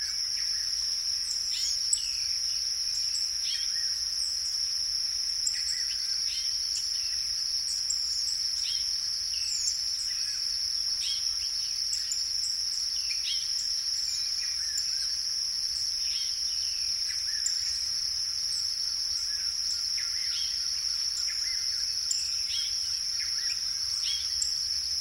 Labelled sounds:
Golden-winged Cacique (Cacicus chrysopterus)
- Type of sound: call
- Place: Urussanga, Santa Catarina, Brazil
- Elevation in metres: 160
- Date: 2015-05-19 08:30